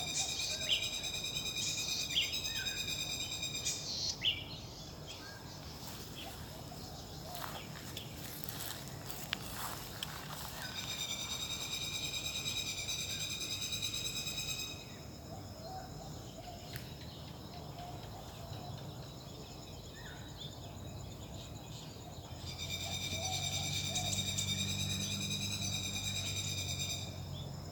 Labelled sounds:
Masked Lapwing (Vanellus miles)
- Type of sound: alarm call